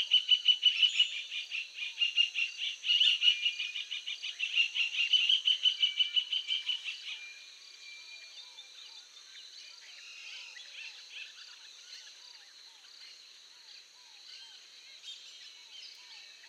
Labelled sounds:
Roadside Hawk (Rupornis magnirostris)
- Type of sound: call